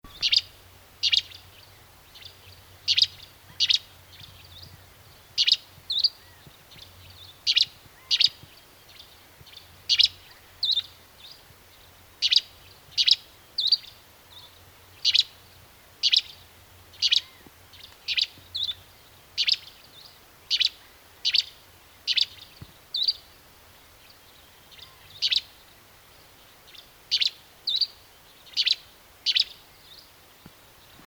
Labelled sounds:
American Grey Flycatcher (Empidonax wrightii)
- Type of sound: song
- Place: Dayton, Nevada, United States
- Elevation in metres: 1800
- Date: 2019-05-28 05:00
- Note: Pre-dawn song, about 20ft away in Pinyon-juniper forest